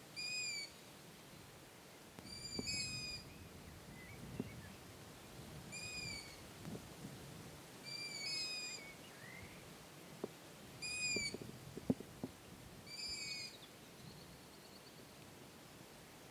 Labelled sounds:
Long-eared Owl (Asio otus)
- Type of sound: begging call